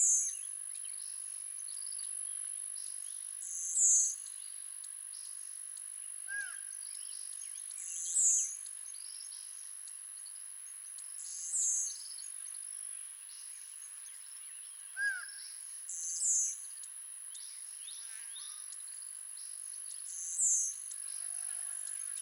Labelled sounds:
Blue-black Grassquit (Volatinia jacarina)
- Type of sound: song